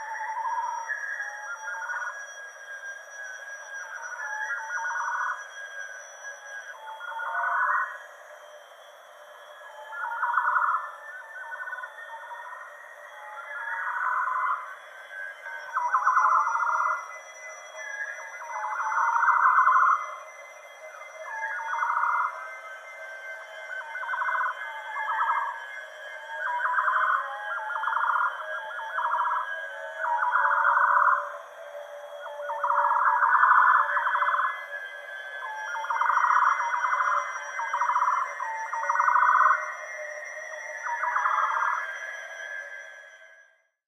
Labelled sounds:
Green Broadbill (Calyptomena viridis)
- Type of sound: song